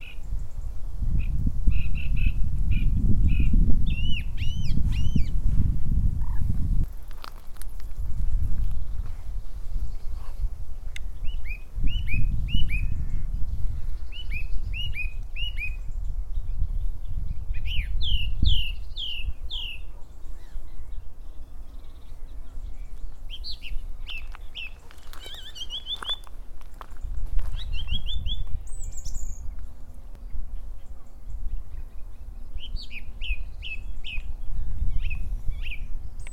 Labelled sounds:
Song Thrush (Turdus philomelos)
- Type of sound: song
- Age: adult
- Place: Beddington Farm, London, United Kingdom
- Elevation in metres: 30
- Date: 2020-06-14 10:47
- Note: Adult singing in small woodland, recorded using Tascam DR-05x recorder